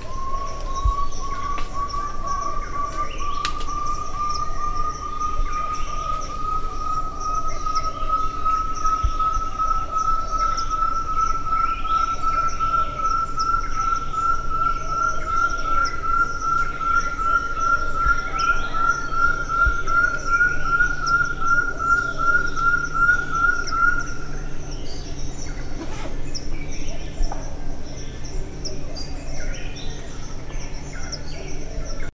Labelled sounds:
Orange-necked Partridge (Arborophila davidi)
- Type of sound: song